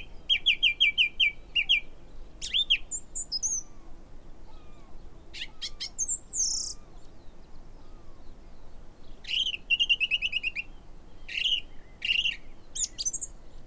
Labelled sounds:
Song Thrush (Turdus philomelos)
- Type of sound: song